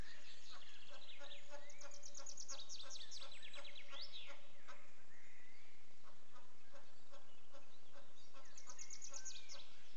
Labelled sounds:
Western Capercaillie (Tetrao urogallus)
- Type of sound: call
- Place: Arzier-Le Muids, Nyon District, Vaud, Switzerland
- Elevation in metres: 1300
- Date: 2021-04-25 06:30